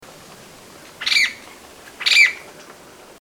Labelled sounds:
Masked Laughingthrush (Pterorhinus perspicillatus)
- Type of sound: call
- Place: Hong Kong, North District, New Territories, China
- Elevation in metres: 5
- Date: 2013-11-09 10:47
- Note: Same bird(s) XC209672